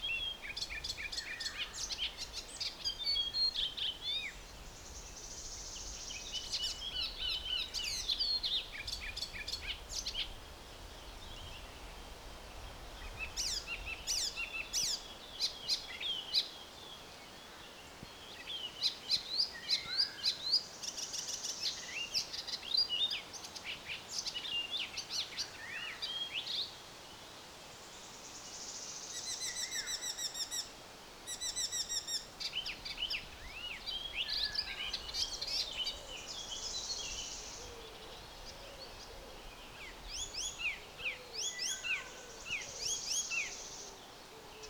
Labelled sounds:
Icterine Warbler (Hippolais icterina)
- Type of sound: song
- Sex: male
- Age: adult
- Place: Gmina Mońki (near Mońki), Powiat moniecki, Podlaskie, Poland
- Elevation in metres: 180
- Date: 2022-05-22 05:30